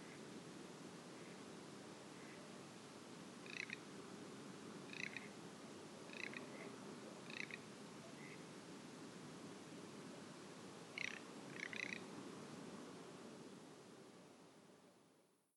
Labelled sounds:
Garganey (Spatula querquedula)
- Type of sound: nocturnal flight call